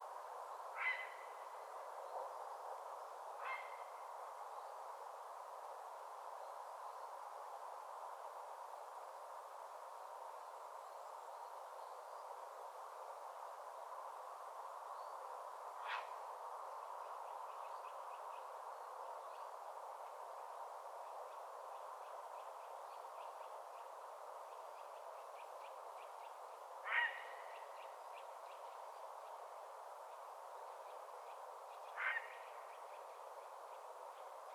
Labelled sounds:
Grey Heron (Ardea cinerea)
- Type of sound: call
- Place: Stadtwald Augsburg, WEST OF LANGES GERÄUMT, Germany
- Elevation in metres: 500
- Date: 2015-08-03 06:30